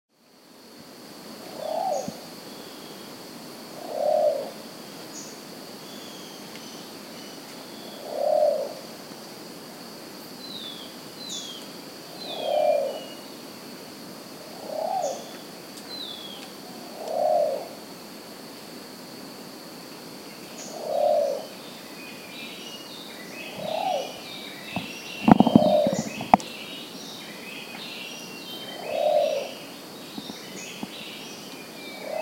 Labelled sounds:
Plumbeous Pigeon (Patagioenas plumbea)
- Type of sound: call
- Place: Río Blanco (Parte Media), Cordillera del Cóndor, Ecuador
- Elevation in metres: 1900
- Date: 2017-09-06 07:30
- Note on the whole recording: Two birds singing at the same time